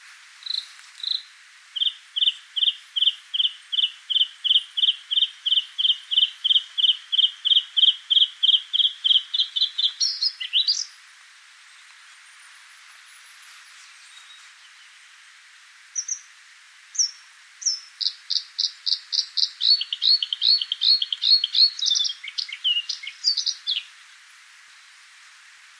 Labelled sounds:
Bluethroat (Luscinia svecica)
- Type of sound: song